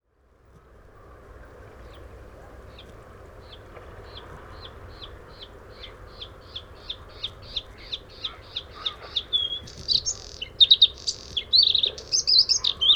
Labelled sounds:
Bluethroat (Luscinia svecica)
- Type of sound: song
- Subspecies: cyanecula
- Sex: male
- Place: Sundet, Faaborg-Midtfyn Municipality, Region of Southern Denmark, Denmark
- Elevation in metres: 0
- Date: 2021-05-23 22:00